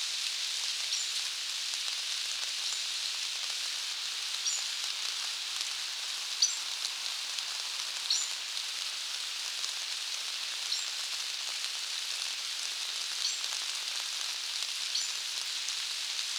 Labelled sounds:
Bronze-winged Duck (Speculanas specularis)
- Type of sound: call
- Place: Rio Maule, San Clemente, Talca, Chile
- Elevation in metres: 450
- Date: 2022-07-13 14:30